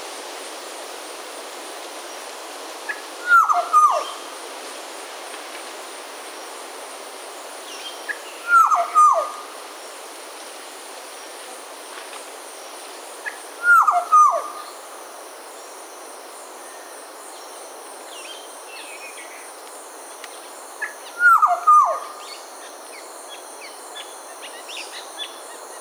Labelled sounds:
Maroon Oriole (Oriolus traillii)
- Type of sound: song